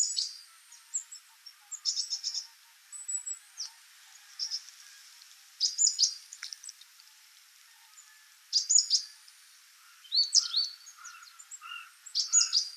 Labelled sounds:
Willow Tit (Poecile montanus)